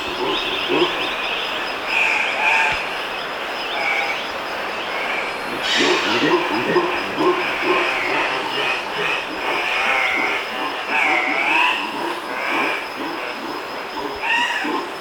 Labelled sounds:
Andean Cock-of-the-rock (Rupicola peruvianus)